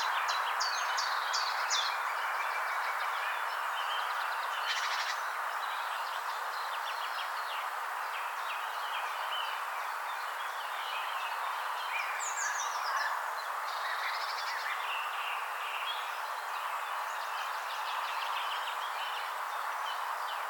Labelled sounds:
Great Tit (Parus major)
- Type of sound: call